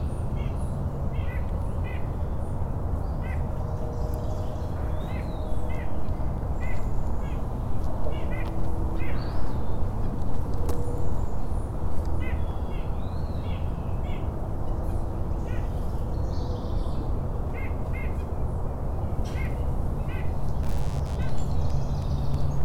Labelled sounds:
White-breasted Nuthatch (Sitta carolinensis)
- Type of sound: song
- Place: South end of Lakeview Rd, Bloomington, Hennepin County, Minnesota, United States
- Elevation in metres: 260
- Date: 2020-06-12 07:00